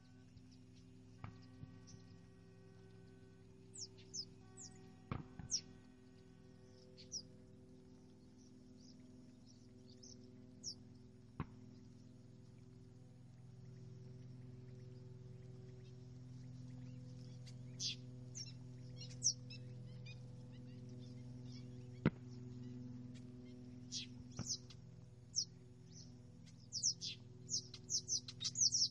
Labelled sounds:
Black-headed Weaver (Ploceus melanocephalus)